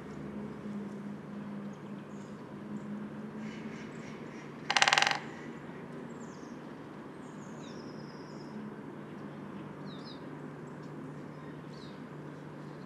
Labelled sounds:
Great Spotted Woodpecker (Dendrocopos major)
- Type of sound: drumming